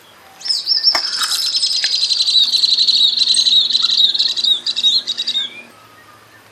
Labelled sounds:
Grey Elaenia (Myiopagis caniceps)
- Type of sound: song
- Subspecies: caniceps
- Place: Abadiânia, Goiás, Rio capivari, Brazil
- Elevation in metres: 850
- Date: 2019-07-02 7:50